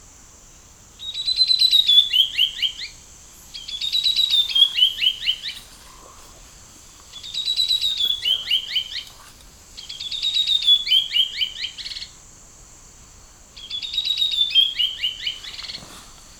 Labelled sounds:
Black-tailed Leaftosser (Sclerurus caudacutus)
- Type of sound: song
- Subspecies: brunneus
- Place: Napo Wildlife Center, Orellana, Ecuador
- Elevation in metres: 300
- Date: 2011-06-18 14:45